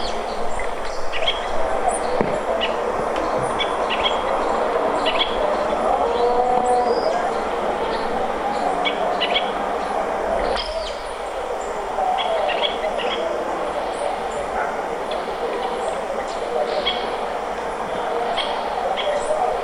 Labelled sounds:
Blue-naped Chlorophonia (Chlorophonia cyanea)
- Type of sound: song